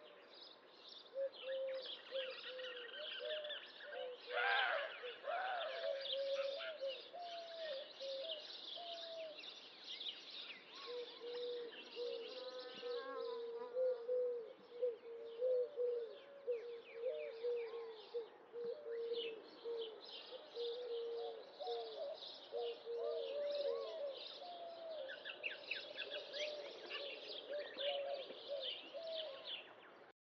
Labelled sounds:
Eurasian Collared Dove (Streptopelia decaocto)